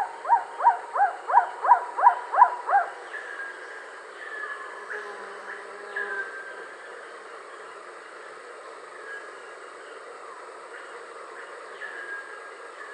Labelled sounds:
Black-tailed Trogon (Trogon melanurus)
- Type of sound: song